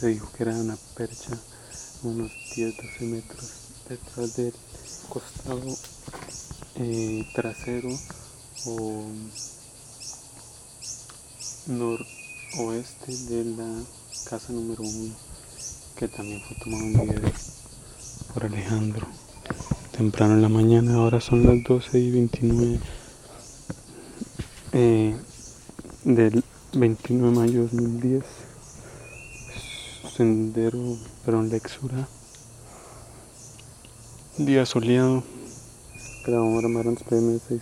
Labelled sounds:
Long-billed Hermit (Phaethornis longirostris)
- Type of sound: song